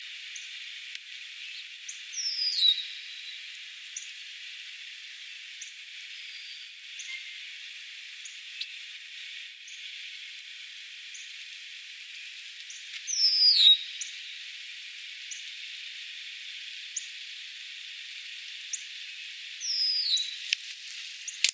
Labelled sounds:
Red-winged Blackbird (Agelaius phoeniceus)
- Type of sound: call
- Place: Peterborough, Peterborough County, Ontario, Canada
- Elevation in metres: 220
- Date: 2014-10-27 17:30